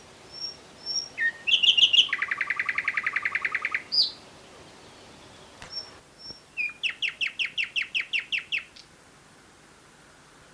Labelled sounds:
Thrush Nightingale (Luscinia luscinia)
- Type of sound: song